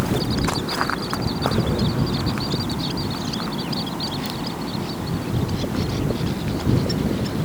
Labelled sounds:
Little Stint (Calidris minuta)
- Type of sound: alarm call, call
- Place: Side, Manavgat, Antalya Province, Turkey
- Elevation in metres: 0
- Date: 2023-05-06 16:00